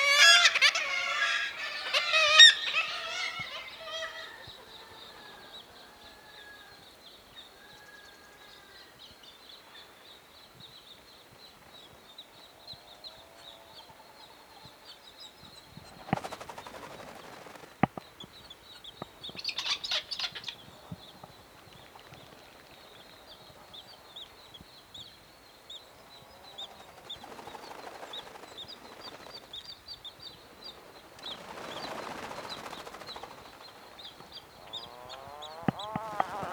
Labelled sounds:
Black-legged Kittiwake (Rissa tridactyla)